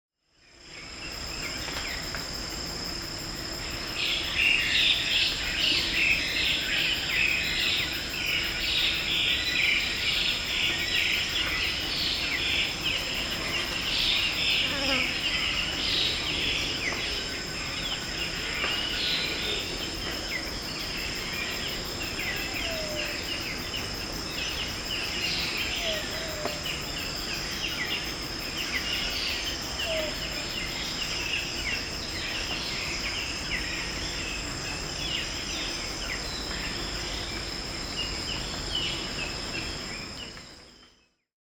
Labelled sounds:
Moluccan Starling (Aplonis mysolensis)
- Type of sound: call
- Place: Weda, Central Halmahera, North Maluku, Indonesia
- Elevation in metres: 80
- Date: 2019-09-01 08:30